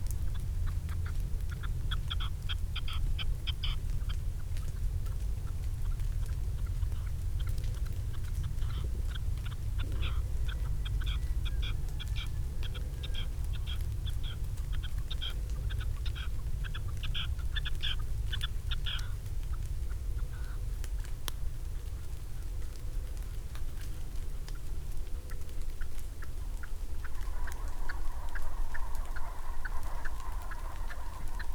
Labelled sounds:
Red-legged Partridge (Alectoris rufa)
- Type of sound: call
- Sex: male
- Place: Ryedale District (near Helperthorpe), North Yorkshire, England, United Kingdom
- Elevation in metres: 80
- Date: 2012-10-12 07:05
- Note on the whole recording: Red-legged partridge calls ... not filtered ... parabolic ... rain